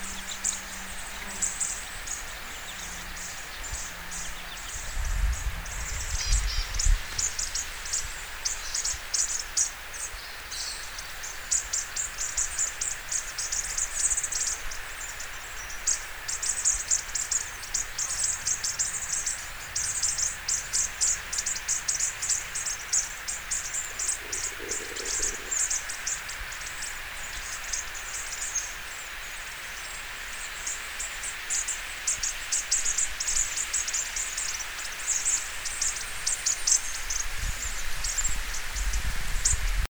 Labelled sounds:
American Bushtit (Psaltriparus minimus)
- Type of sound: call